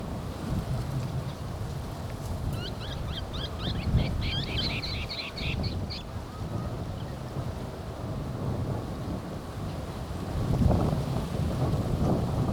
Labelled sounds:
Scissor-tailed Kite (Chelictinia riocourii)
- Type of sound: call
- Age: adult
- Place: Mairi (near Maiduguri), Jere, Borno, Nigeria
- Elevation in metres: 320
- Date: 2022-02-18 09:00
- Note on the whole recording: Dry Sahel savanna livestock grazing Land in the proximity of an urban area. Near a major road with moderate vehicular and human noise. Windy harmattan day